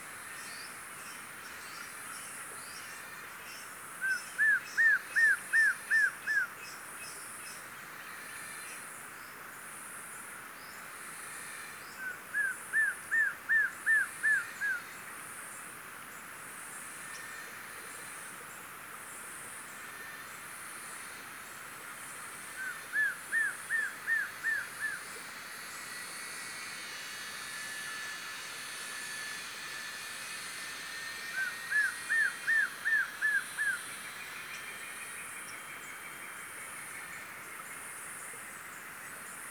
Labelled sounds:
White-bearded Antshrike (Biatas nigropectus)
- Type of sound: song